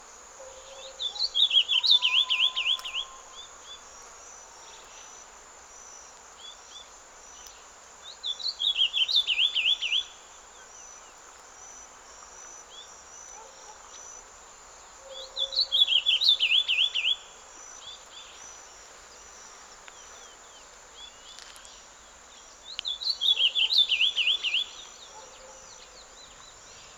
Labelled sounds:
Ultramarine Grosbeak (Cyanoloxia brissonii)
- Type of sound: song
- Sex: male
- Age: adult
- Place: São Francisco do Sul, Santa Catarina, Brazil
- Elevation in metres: 20
- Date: 2020-01-14 10:43